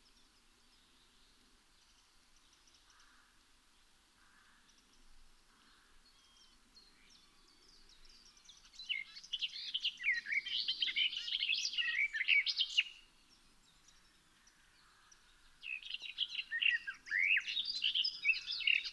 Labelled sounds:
Garden Warbler (Sylvia borin)
- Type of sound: song